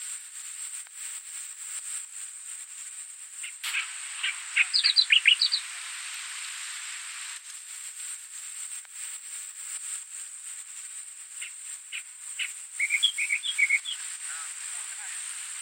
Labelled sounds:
Australian Reed Warbler (Acrocephalus australis)
- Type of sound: call
- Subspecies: sumbae
- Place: New Britain, West New Britain Province, Papua New Guinea
- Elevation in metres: 20
- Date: 2019-09-14 04:00
- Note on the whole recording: Calls 5 to 6 individuals in nearby dense grass. High pass filter at 2000 Hz used to reduce strong wind noise